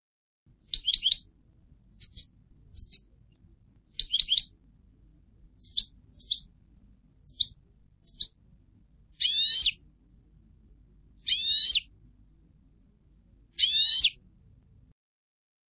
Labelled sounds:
European Goldfinch (Carduelis carduelis)
- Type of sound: song